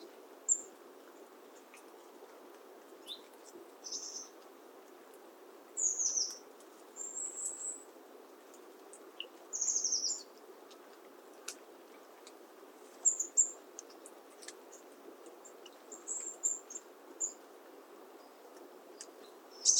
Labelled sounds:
Common Firecrest (Regulus ignicapilla)